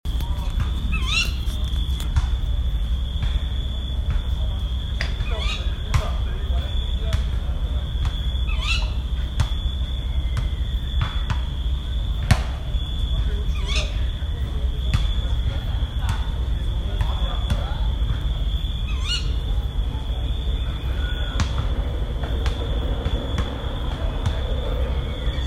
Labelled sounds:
Tawny Owl (Strix aluco)
- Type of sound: call
- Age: adult
- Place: Fethipaşa Sosyal Tesisleri (near İstanbul), Üsküdar, İstanbul, Turkey
- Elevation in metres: 60
- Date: 2020-09-28 21:30
- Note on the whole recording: A large city park with mixed trees. Half of the area is prohibited for the public use which creates suitable feeding ground. Stays in a small cove in an old oak tree with few fresh branches. Hunting the bats had been observed